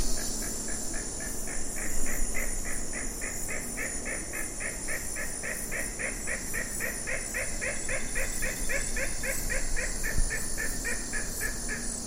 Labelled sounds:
Red-necked Crake (Rallina tricolor)
- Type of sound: call
- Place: Near Desa Mira, East Morotai, Morotai Island, North Maluku, Indonesia
- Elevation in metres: 20
- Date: 2014-07-04 17:22
- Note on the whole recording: 1 or 2 birds, hidden in dense scrubs and low vegetation in dried out gully. After playback of their own call. Identified by comparison with other recordings. Apparently the first record of Rallina tricolor for Morotai